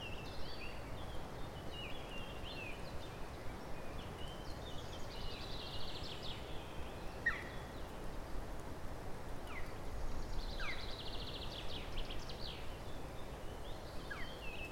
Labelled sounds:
Black Woodpecker (Dryocopus martius)
- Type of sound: alarm call, call
- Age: adult
- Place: Gmina Skołyszyn (near Lisów), jasielski, Województwo podkarpackie, Poland
- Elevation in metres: 320
- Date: 2019-04-04 09:40